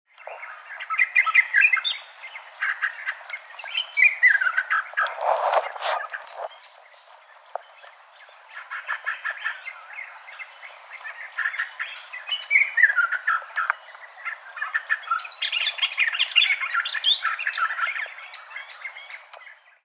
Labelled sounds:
Little Greenbul (Eurillas virens)
- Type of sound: song
- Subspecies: virens
- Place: Lolgorien Woodlands, Kenya
- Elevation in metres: 1600
- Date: 2017-03-25 12:20